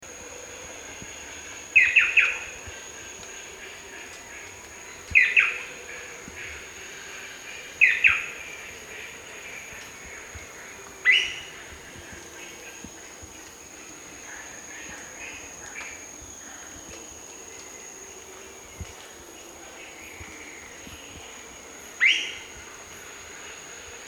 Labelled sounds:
Blue-backed Manakin (Chiroxiphia pareola)
- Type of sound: call
- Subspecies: regina
- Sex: male
- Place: Amajari, State of Roraima, Brazil
- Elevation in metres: 130
- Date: 2019-01-26 07:30